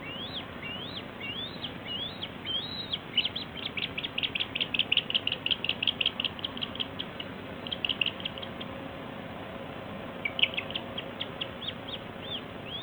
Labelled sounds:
Crested Honey Buzzard (Pernis ptilorhynchus)